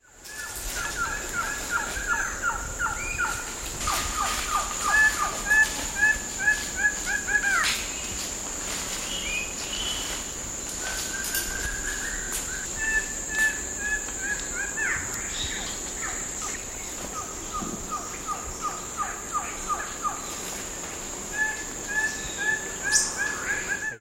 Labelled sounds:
Green-backed Trogon (Trogon viridis)
- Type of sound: song
- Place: Rio Grande forest reserve, Bolívar, Venezuela
- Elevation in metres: 160
- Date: 2012-04-12 00:00